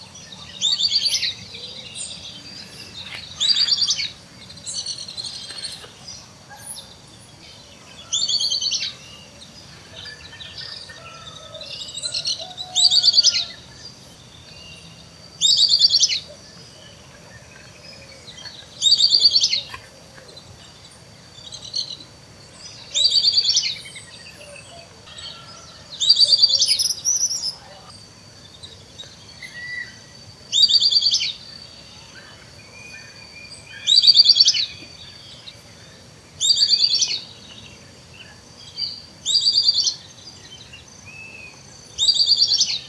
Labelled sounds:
Southern Beardless Tyrannulet (Camptostoma obsoletum)
- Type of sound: song
- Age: adult
- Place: Reserva do Setor Sítio de Recreio Caraíbas-Goiânia, Goiás, Brazil
- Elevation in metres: 750
- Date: 2022-04-01 6:21